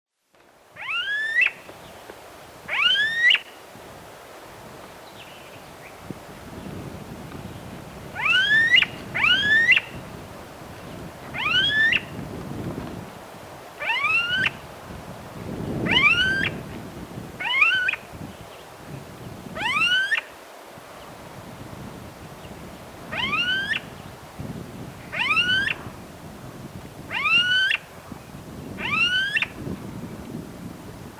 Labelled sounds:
Smooth-billed Ani (Crotophaga ani)
- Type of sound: call
- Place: North Eleuthera, Bahamas
- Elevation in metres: 0
- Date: 2008-04-04 12:00